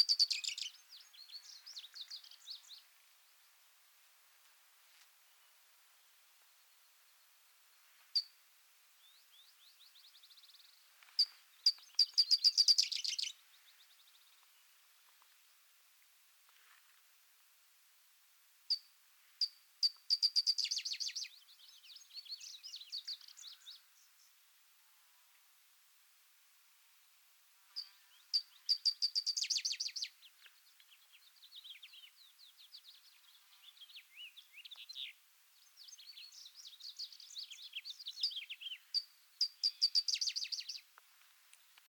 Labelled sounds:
California Towhee (Melozone crissalis)
- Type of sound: song